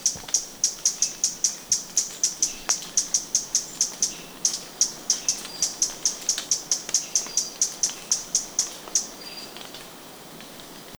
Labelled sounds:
Violet-capped Woodnymph (Thalurania glaucopis)
- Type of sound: canto